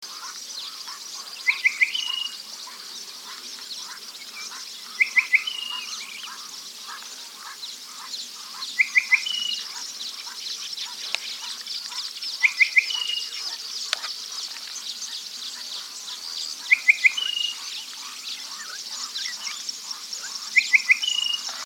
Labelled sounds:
Bokmakierie (Telophorus zeylonus)
- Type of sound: song
- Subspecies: zeylonus
- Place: Benfontijn Gamereserve, Lejweleputswa, Free State, South Africa
- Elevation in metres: 1200
- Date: 2013-01-10